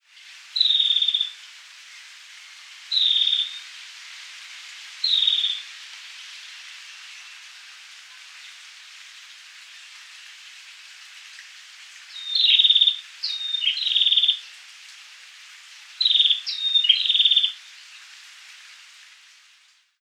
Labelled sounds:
Olive-backed Tailorbird (Orthotomus sepium)
- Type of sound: duet, song
- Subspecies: sepium
- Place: Girimulyo, Kabupaten Kulon Progo, Daerah Istimewa Yogyakarta, Indonesia
- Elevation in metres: 500
- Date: 2021-07-31 10:30